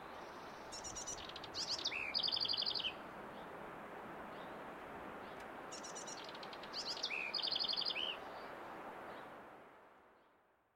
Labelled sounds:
House Wren (Troglodytes aedon)
- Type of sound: song
- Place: San Carlos de Bariloche, Bariloche, Río Negro, Argentina
- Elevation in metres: 800
- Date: 2017-11-03 07:00